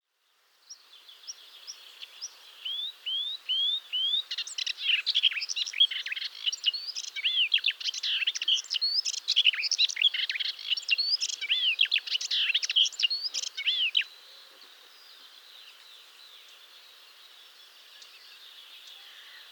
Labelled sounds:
Melodious Warbler (Hippolais polyglotta)
- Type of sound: song
- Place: Arrondissement de Mamers (near Souvigné-sur-Même), Sarthe, Pays de la Loire, France
- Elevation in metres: 90
- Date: 2021-06-16 10:30